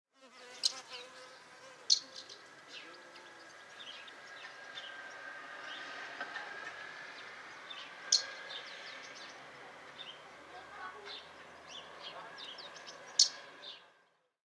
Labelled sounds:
Eurasian Crag Martin (Ptyonoprogne rupestris)
- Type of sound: flight call
- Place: Cordes-sur-Ciel, Tarn, Occitanie, France
- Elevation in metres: 280
- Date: 2022-04-10 13:30
- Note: High-pass filtered. d100 + esm stereo aom5024